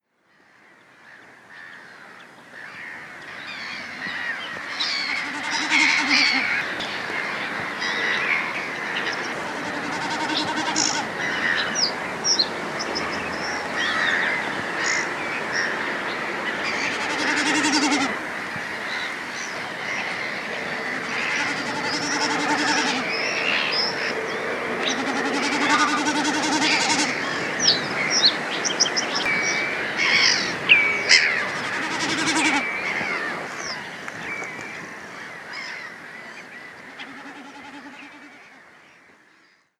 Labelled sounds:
Common Snipe (Gallinago gallinago)
- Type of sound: song, sound made bij tail feathers
- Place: Onnen, Haren, Groningen, Netherlands
- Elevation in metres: 0
- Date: 2019-06-12 10:29